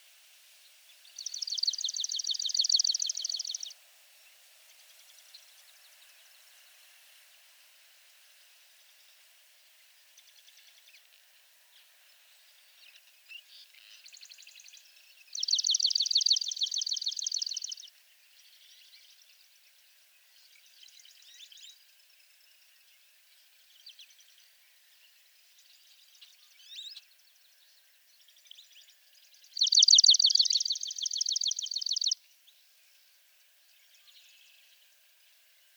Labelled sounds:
Swamp Sparrow (Melospiza georgiana)
- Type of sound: song